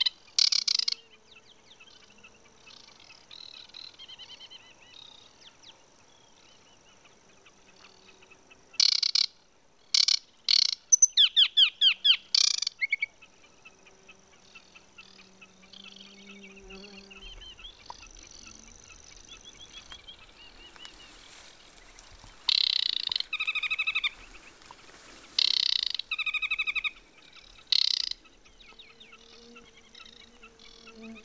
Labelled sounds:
Aquatic Warbler (Acrocephalus paludicola)
- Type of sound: song